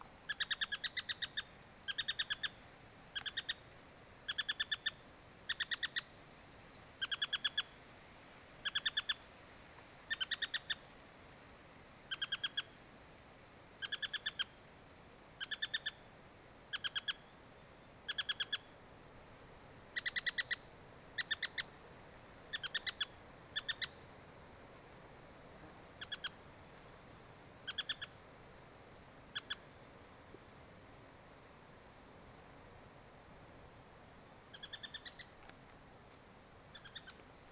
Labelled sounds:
Planalto Tapaculo (Scytalopus pachecoi)
- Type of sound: call
- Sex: female
- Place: Parque Provincial Cruce Caballero, San Pedro, Misiones, Argentina
- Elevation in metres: 615
- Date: 2012-05-18 14:19
- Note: Distance to mic. 2m. After playback of XC114487 (almost certainly same bird). Thick trackside fern scrub in open old growth Atlantic forest